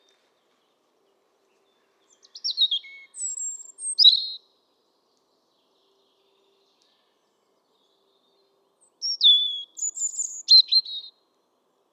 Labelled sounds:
European Robin (Erithacus rubecula)
- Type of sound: song
- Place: Ville-d'Avray, Hauts-de-Seine, Île-de-France, France
- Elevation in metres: 130
- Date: 2020-04-02 07:00